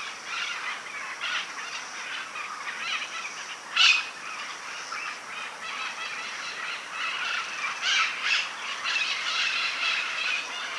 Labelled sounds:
Mitred Parakeet (Psittacara mitratus)